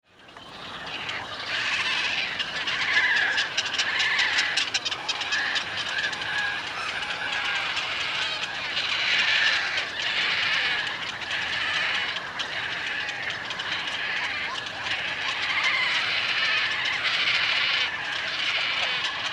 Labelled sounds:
Painted Stork (Mycteria leucocephala)
- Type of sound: call
- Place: Jakkur Kere, Karnataka, India
- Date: 2019-04-04 16:49